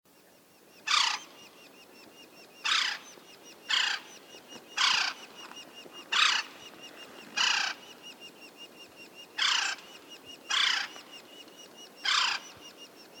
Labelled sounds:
Williamson's Sapsucker (Sphyrapicus thyroideus)
- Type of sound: alarm call
- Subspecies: thyroideus
- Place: La Corona Arriba, Sierra San Pedro Martir, Baja California, Mexico
- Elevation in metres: 2500
- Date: 2001-06-15 19:10